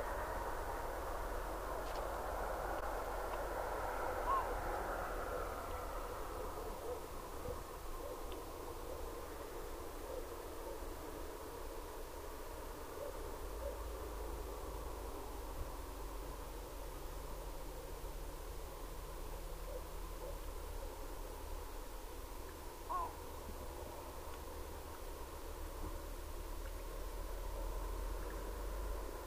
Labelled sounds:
Eurasian Bittern (Botaurus stellaris)
- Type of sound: call